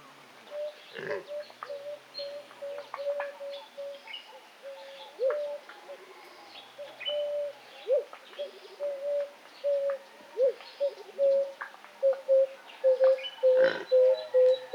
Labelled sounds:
Blue-spotted Wood Dove (Turtur afer)
- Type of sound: song